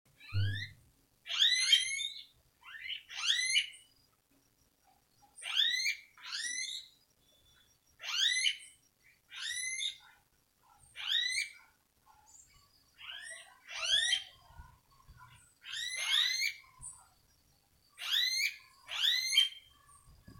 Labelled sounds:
Smooth-billed Ani (Crotophaga ani)
- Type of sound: song
- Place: Cananéia, Cananéia, São Paulo, Brazil
- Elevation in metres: 10
- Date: 2020-07-14 14:32
- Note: Group of about 10 birds perched on a tree in the city